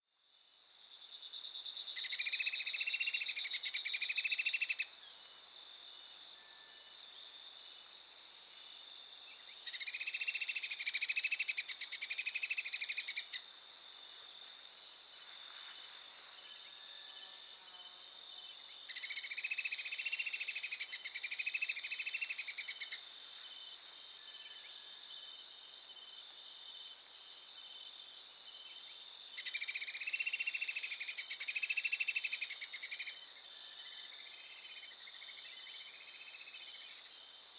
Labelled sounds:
Gold-ringed Tanager (Bangsia aureocincta)
- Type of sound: song
- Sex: male
- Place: Alto Galapagos, entre El Cairo y San Jose del Palmar, Valle del Cauca-Chocó, Colombia
- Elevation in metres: 1500
- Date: 2013-05-25 06:15
- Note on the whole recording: One bird singing exposed in shrubs near to road. ID accurancy: 100%. Habitat: Second growth forest border. Distance to mic: 10 m. Tascam DR-100MKII. Reference: OHM0985Banaur